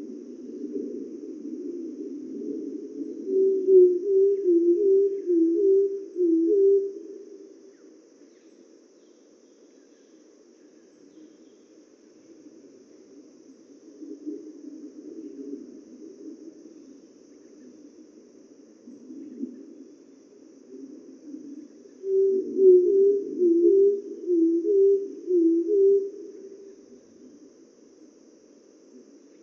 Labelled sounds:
Green-billed Coucal (Centropus chlororhynchos)
- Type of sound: song